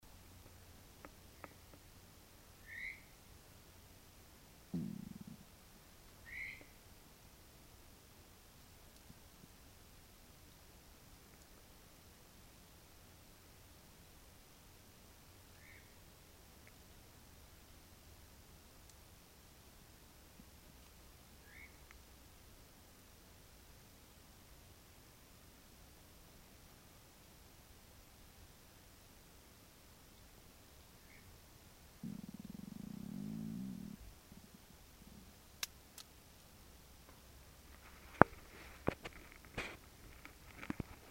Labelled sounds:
Ruddy-capped Nightingale-Thrush (Catharus frantzii)
- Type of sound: call
- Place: Parque Nacional Celaque, Sendero El Gallo, Lempira, Honduras
- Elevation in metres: 2100
- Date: 2016-01-15 18:00